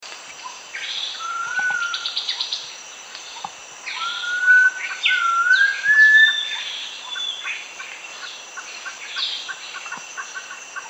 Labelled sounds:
Finsch's Rufous Thrush (Stizorhina finschi)
- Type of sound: song
- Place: Ankasa NR, Ghana
- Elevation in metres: 100
- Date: 2016-04-09